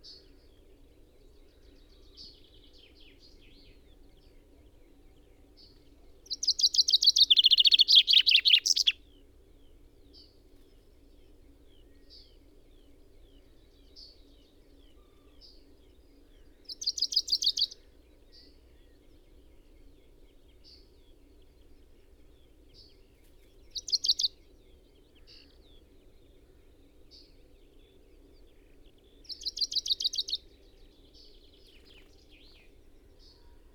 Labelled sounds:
Common Chaffinch (Fringilla coelebs)
- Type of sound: song